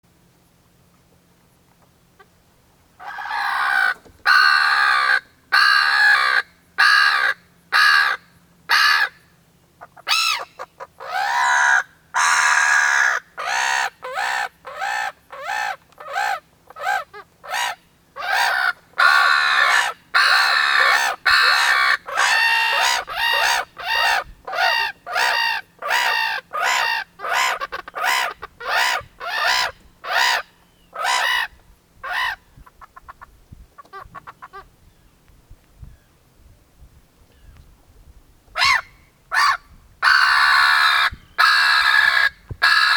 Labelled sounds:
Black-headed Gull (Chroicocephalus ridibundus)
- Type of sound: begging call, call
- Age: adult, juvenile
- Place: Vorotynsky District, Nizhny Novgorod Oblast, Russian Federation
- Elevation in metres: 60
- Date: 2020-08-03 07:00